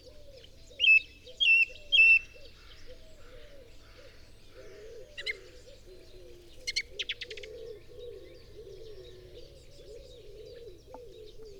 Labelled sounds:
Song Thrush (Turdus philomelos)
- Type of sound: song
- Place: Ryedale District (near Helperthorpe), North Yorkshire, England, United Kingdom
- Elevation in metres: 80
- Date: 2017-06-26 04:38